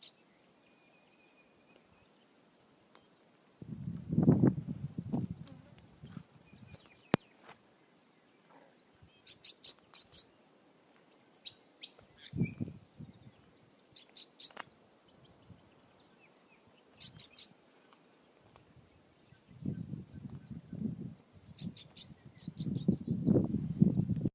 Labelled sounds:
Slaty-backed Thornbill (Acanthiza robustirostris)
- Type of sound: alarm call